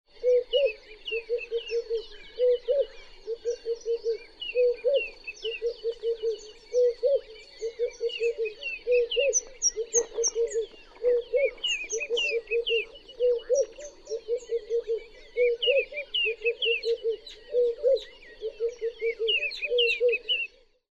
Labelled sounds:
Red-eyed Dove (Streptopelia semitorquata)
- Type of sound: song
- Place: Queen Elizabeth National Park, Uganda
- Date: 2022-06-24 06:00